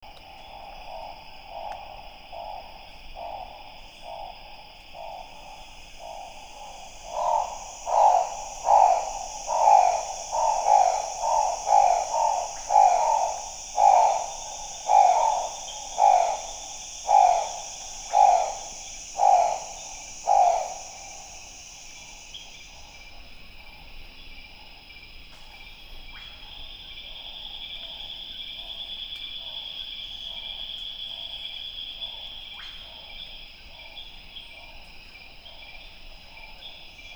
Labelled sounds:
Yellow-billed Turaco (Tauraco macrorhynchus)
- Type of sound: call
- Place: Moungo, Littoral Region, Cameroon
- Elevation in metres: 1800
- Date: 2005-02-16 10:00